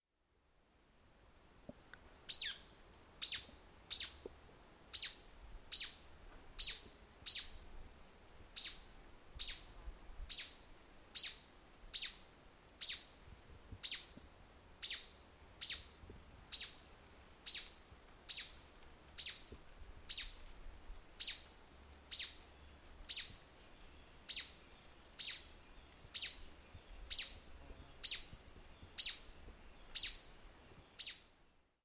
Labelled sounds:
Golden-crowned Flycatcher (Myiodynastes chrysocephalus)
- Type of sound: call
- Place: Paz de las Aves, Pichincha, Ecuador
- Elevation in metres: 1800
- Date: 2016-07-21 11:30